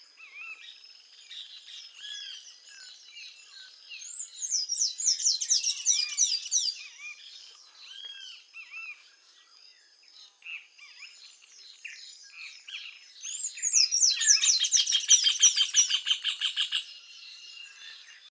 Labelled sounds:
Sayaca Tanager (Thraupis sayaca)
- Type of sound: dawn song